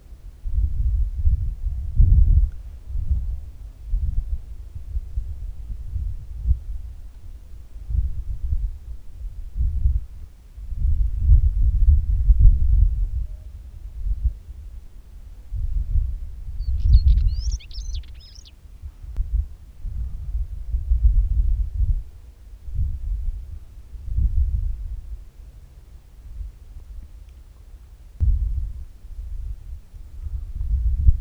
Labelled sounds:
African Stonechat (Saxicola torquatus)
- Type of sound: call